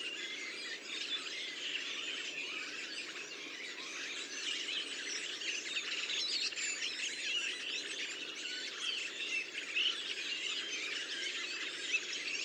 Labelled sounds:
Redwing (Turdus iliacus)
- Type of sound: song